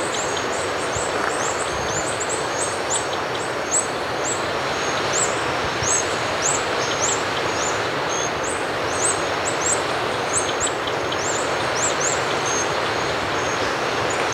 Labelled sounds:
Orange-fronted Plushcrown (Metopothrix aurantiaca)
- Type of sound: call